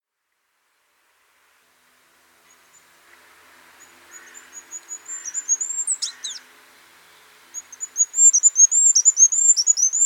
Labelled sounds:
Goldcrest (Regulus regulus)
- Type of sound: song
- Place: Villa Pullè, Verona, Veneto, Italy
- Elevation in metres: 80
- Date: 2012-02-22 14:00